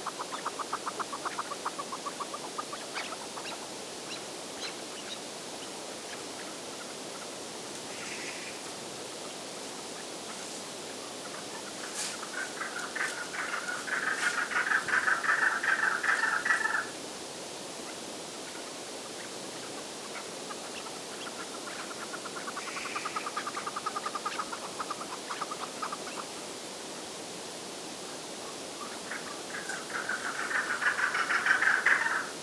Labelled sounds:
Chukar Partridge (Alectoris chukar)